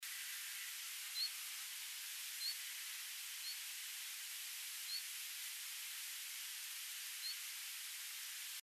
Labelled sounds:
Common Chiffchaff (Phylloscopus collybita)
- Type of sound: call
- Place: Police, Zachodniopomorskie, Poland
- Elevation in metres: 0
- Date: 2020-12-18 13:00